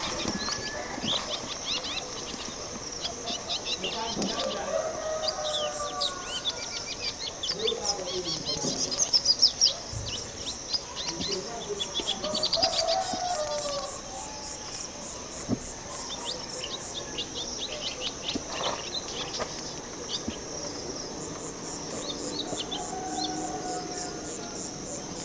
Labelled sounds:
Ethiopian Swallow (Hirundo aethiopica)
- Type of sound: song
- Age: adult
- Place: Abrafo Forest, Ghana
- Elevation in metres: 170
- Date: 2018-03-18 09:30
- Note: Calling well on wires by the vast new hotel complex at the turn-off to Abrafo